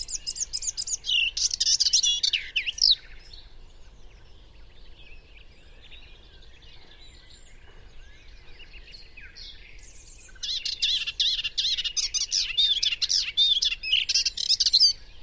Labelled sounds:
Melodious Warbler (Hippolais polyglotta)